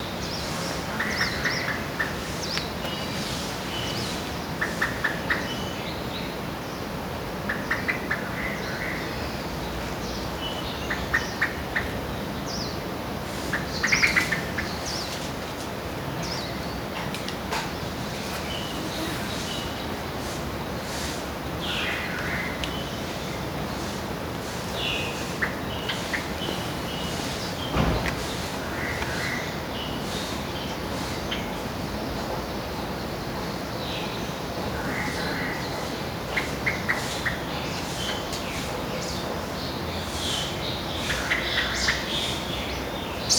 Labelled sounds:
Brown-headed Thrush (Turdus chrysolaus)
- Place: Taiwan (near Jiji), Nantou County, Taiwan Province, Taiwan
- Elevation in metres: 260
- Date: 2021-01-05 08:22